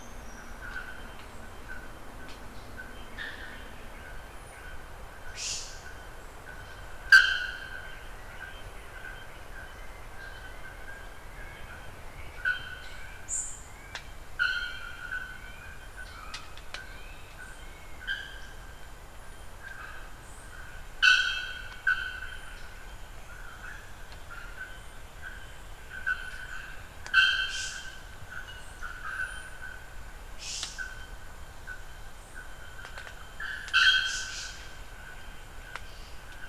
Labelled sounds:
Bare-throated Bellbird (Procnias nudicollis)
- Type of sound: ID certainty 100%. (Archiv. tape 336 side B track 1 seq. A)